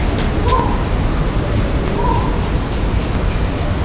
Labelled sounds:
Mottled Wood Owl (Strix ocellata)
- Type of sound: call
- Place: Indian Institute of Science Bangalore (near Bengaluru), Bangalore Urban, Karnataka, India
- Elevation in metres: 950
- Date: 2015-04-02 17:00